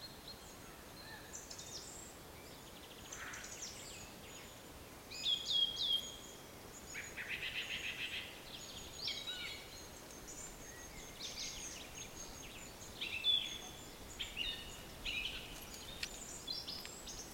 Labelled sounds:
Song Thrush (Turdus philomelos)
- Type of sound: song